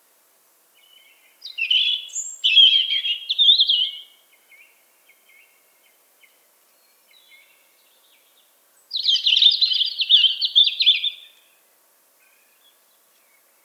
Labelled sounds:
European Robin (Erithacus rubecula)
- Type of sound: song